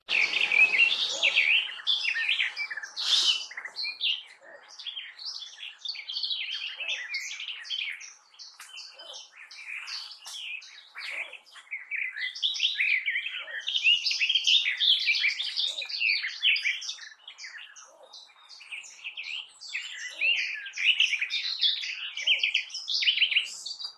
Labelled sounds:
Little Bittern (Ixobrychus minutus)
- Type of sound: song
- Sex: male
- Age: adult
- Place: Lázně Bohdaneč, Pardubice, Pardubický kraj, Czech Republic
- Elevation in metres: 15
- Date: 2021-07-08 15:30